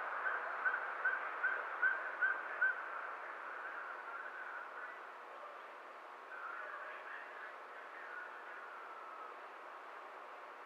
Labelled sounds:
Ferruginous Pygmy Owl (Glaucidium brasilianum)
- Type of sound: song